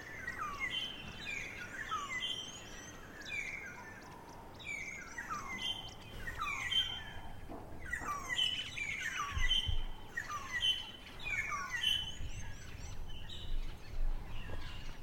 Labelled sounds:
Magpie Shrike (Urolestes melanoleucus)
- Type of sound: song